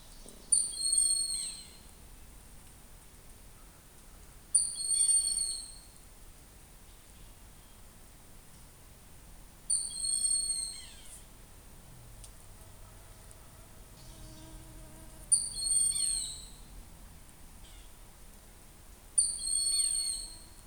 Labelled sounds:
Broad-winged Hawk (Buteo platypterus)
- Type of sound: song
- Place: Matawinie (near Chertsey), Lanaudière, Québec, Canada
- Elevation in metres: 260
- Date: 2023-07-08 08:00